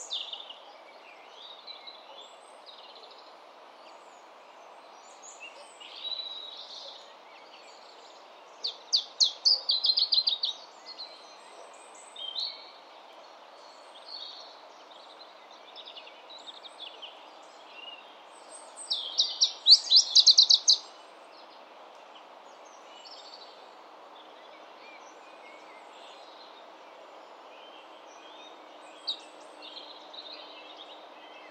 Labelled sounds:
Iberian Chiffchaff (Phylloscopus ibericus)
- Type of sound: song